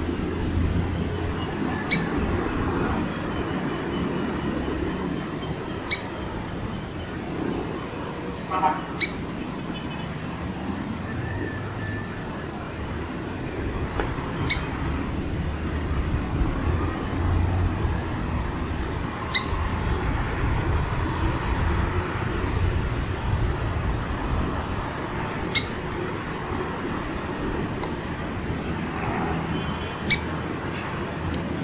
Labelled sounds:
Golden Grosbeak (Pheucticus chrysogaster)
- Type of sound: alarm call